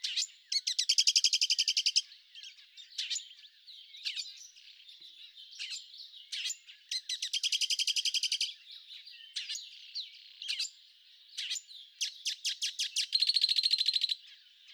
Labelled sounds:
White-throated Towhee (Melozone albicollis)